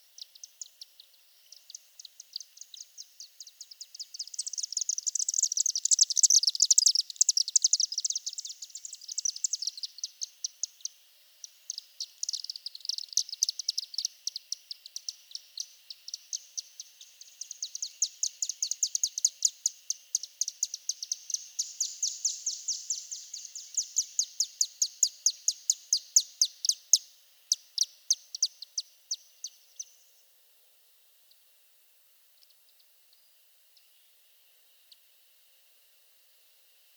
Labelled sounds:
Chimney Swift (Chaetura pelagica)
- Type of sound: flight call